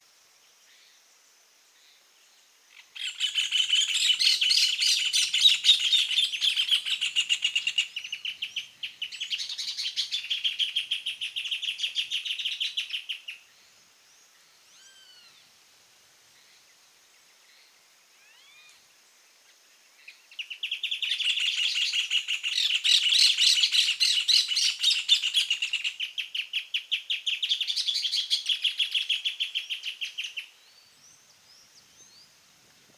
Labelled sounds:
Rufous Hornero (Furnarius rufus)
- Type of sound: song
- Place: Serra Castelhana, Saquarema, Rio de Janeiro, Brazil
- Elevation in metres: 70
- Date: 2010-11-02 10:15